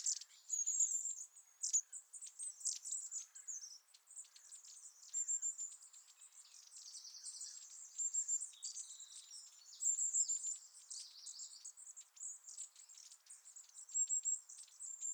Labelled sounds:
Long-tailed Tit (Aegithalos caudatus)
- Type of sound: call